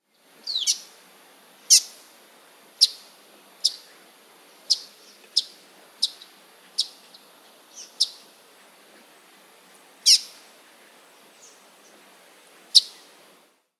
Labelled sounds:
Polynesian Triller (Lalage maculosa)
- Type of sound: call
- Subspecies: pumila
- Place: Rakiraki (near Volivoli), Ra, Western Division, Fiji
- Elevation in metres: 30
- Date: 2017-05-02 09:30